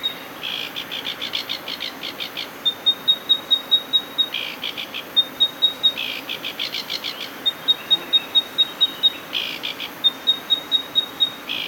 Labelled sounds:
Sharpe's Akalat (Sheppardia sharpei)
- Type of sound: alarm call